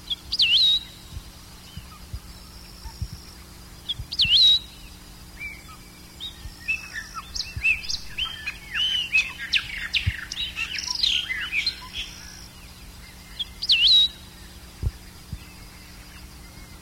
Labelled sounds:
Wedge-tailed Grass Finch (Emberizoides herbicola)
- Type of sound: song